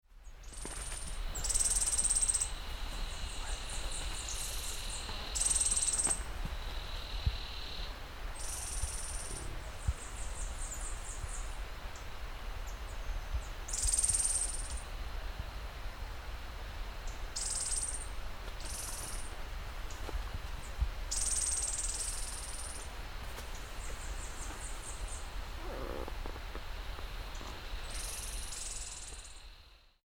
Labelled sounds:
Foothill Stipplethroat (Epinecrophylla spodionota)
- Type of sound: song
- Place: Quebrada Mishquiyacu, Moyobamba, San Martin, Peru
- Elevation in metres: 950
- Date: 2008-10-29 09:30